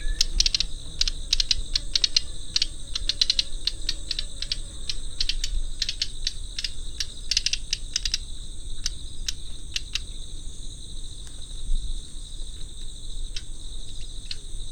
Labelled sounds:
Malagasy Brush Warbler (Nesillas typica)
- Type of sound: alarm call